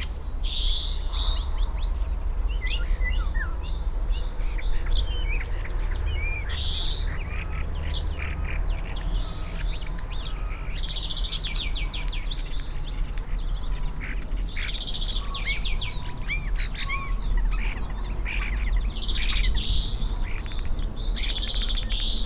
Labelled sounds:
European Greenfinch (Chloris chloris)